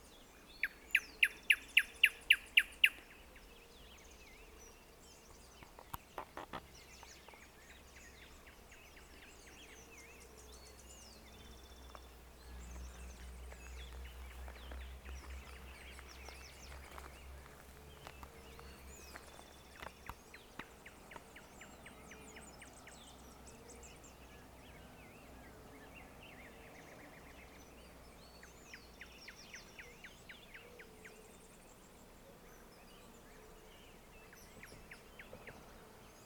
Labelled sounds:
Elegant Crescentchest (Melanopareia elegans)
- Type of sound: song